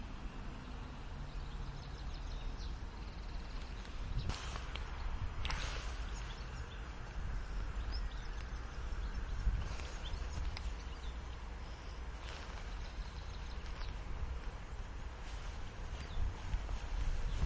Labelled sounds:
European Goldfinch (Carduelis carduelis)
- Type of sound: song
- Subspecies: carduelis
- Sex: male
- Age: adult
- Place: Gmina Kęty (near Kęty), Powiat oświęcimski, Małopolskie, Poland
- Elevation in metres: 280
- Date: 2022-04-06 13:00